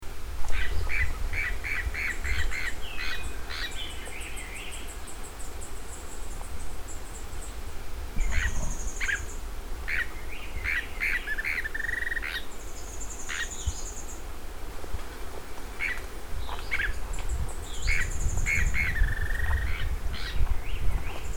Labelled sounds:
Swainson's Flycatcher (Myiarchus swainsoni)
- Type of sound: song
- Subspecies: swainsoni
- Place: Forestal Belga (Cruce Caballero), San Pedro, Misiones, Argentina
- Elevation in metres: 420
- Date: 2019-10-11 10:00